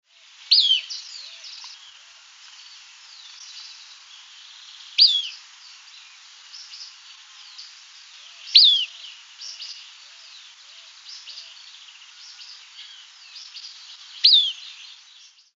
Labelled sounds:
Small-billed Elaenia (Elaenia parvirostris)
- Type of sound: song
- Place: Monte Yucat, Cordoba, Argentina
- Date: 1984-11-01